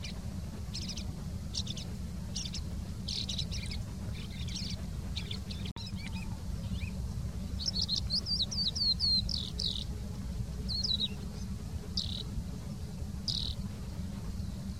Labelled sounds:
Sand Lark (Alaudala raytal)
- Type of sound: call